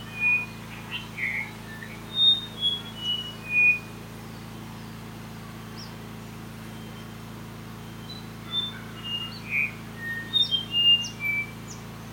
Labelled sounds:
Brown-throated Wattle-eye (Platysteira cyanea)
- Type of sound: masl approx song
- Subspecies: nyansae
- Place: Kakamega Forest, Kenya
- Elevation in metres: 1600
- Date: 2023-04-13 14:30